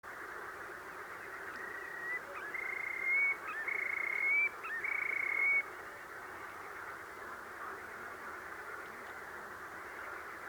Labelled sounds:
Terek Sandpiper (Xenus cinereus)
- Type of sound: song
- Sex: male
- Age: adult
- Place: Mariinsko-Posadskiy rayon, Chuvashia, Russian Federation
- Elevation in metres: 50
- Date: 2023-05-16 23:00